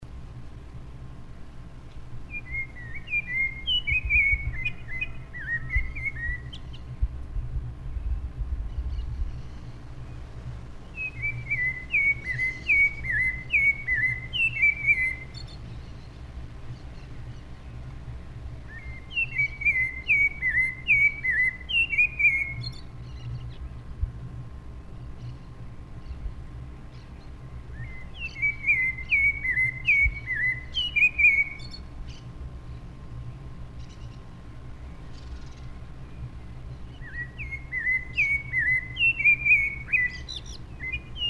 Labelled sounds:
Rufous-bellied Thrush (Turdus rufiventris)
- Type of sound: song
- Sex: male
- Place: Pirenópolis, Goiás, Brazil
- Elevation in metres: 800
- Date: 2013-09-11 06:00
- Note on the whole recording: Bird singing in urban area